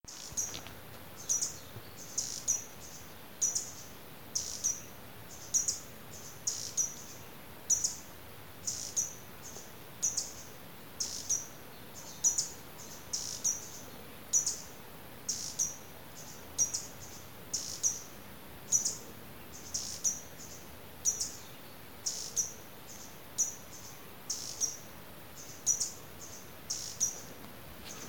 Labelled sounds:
Lesser Violetear (Colibri cyanotus)
- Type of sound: call
- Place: San Sebastián de La Castellana, municipio El Retiro, departamento de Antioquia, Colombia
- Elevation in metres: 2800
- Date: 2018-11-12 07:30